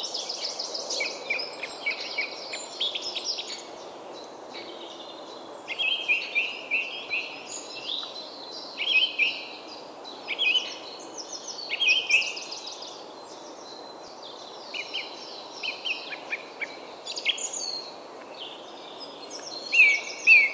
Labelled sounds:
Song Thrush (Turdus philomelos)
- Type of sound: song